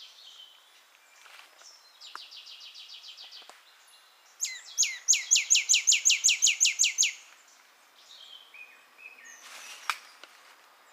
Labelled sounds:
Green-backed Sparrow (Arremonops chloronotus)